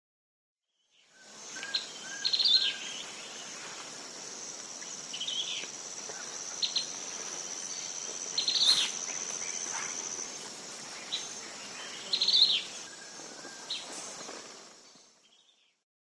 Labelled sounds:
Tawny-chested Flycatcher (Aphanotriccus capitalis)
- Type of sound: call, song
- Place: Mábita, Gracias a Dios, Honduras
- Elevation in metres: 140
- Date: 2024-03-16 07:00